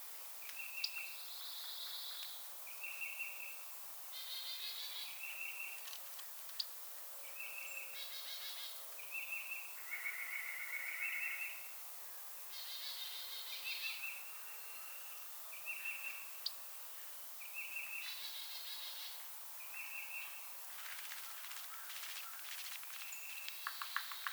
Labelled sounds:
Myrtle Warbler (Setophaga coronata)
- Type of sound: call
- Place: George Washington NF, Indian Grave Ridge, Area, Page County, Virginia, United States
- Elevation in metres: 260
- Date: 2024-03-26 13:19